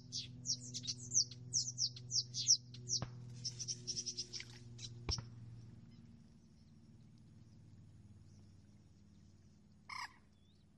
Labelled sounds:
Black-headed Weaver (Ploceus melanocephalus)